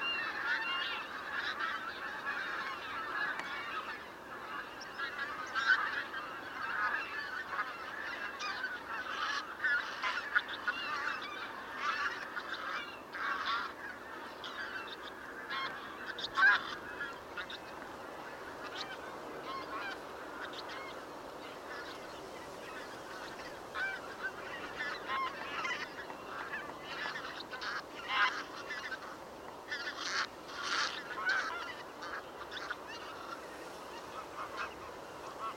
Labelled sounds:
Pink-footed Goose (Anser brachyrhynchus)
- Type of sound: flight call